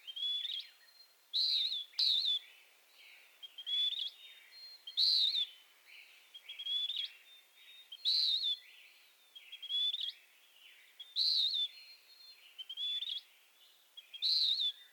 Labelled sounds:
Western Wood Pewee (Contopus sordidulus)
- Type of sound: dawn song